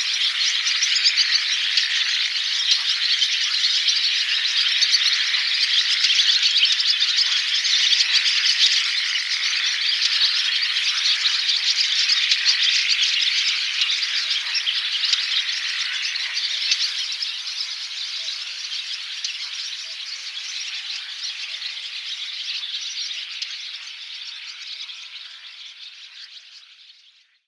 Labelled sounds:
Barn Swallow (Hirundo rustica)